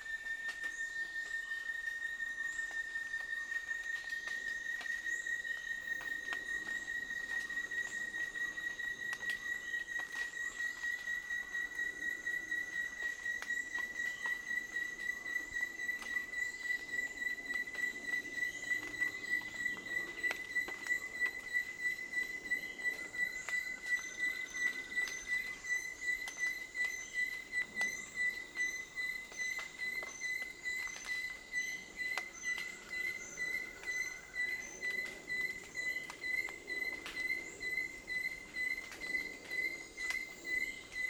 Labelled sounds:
Black-crowned Antpitta (Pittasoma michleri)
- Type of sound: Song
- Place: Cerro Vistamares, Chagres NP, Panama
- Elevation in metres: 800
- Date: 2011-05-11
- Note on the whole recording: Noise of water dropping onto leaves